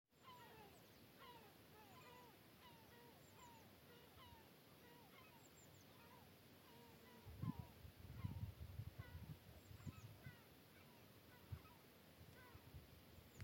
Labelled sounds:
Yellow-legged Gull (Larus michahellis)
- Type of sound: flight call
- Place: Roma, Città metropolitana di Roma Capitale, Lazio, Italy
- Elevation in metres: 20
- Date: 2024-02-16 11:00